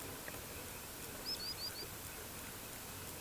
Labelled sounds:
Common Sandpiper (Actitis hypoleucos)
- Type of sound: nocturnal flight call
- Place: Ferrol (cerca de Valdoviño), A Coruña, Galicia, Spain
- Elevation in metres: 0
- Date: 2021-05-11 23:30